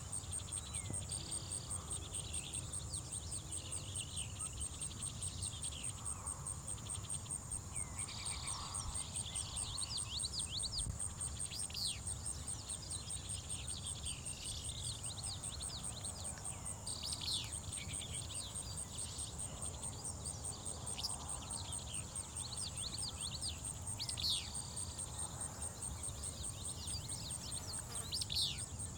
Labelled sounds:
Willow Flycatcher (Empidonax traillii)